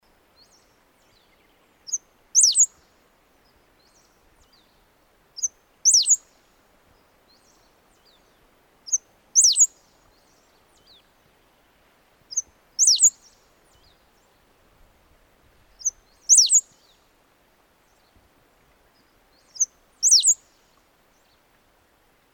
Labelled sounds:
Serra Finch (Embernagra longicauda)
- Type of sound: song
- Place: Morro do Pai Inácio, Chapada Diamantina, Bahia, Brazil
- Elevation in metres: 1100
- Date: 2008-04-01 12:04